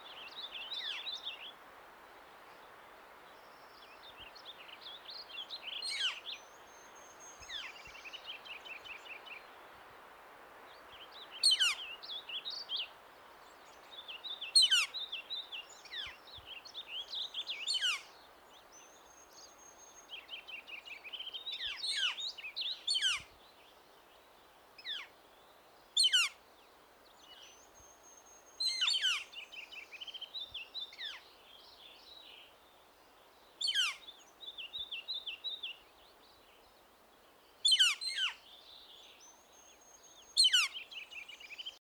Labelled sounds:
Northern Flicker (Colaptes auratus)
- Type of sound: call